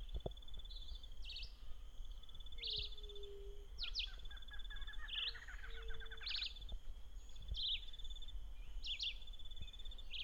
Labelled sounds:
Chivi Vireo (Vireo chivi)
- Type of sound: song